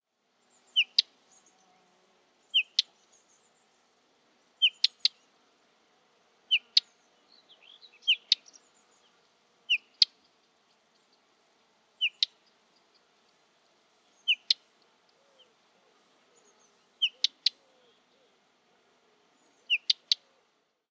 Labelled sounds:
Whinchat (Saxicola rubetra)
- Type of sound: alarm call
- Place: Storavan, Stöcke, Umeå Municipality, Västerbottens län, Sweden
- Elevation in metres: 10
- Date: 2021-07-04 09:00